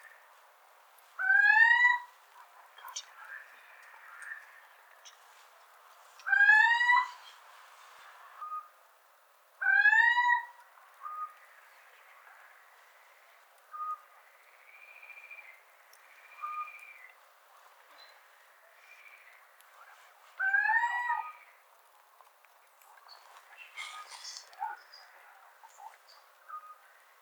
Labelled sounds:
Little Owl (Athene noctua)
- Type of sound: song
- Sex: male
- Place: Massa Marittima, Provincia di Grosseto, Toscana, Italy
- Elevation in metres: 160
- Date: 2016-05-07 23:00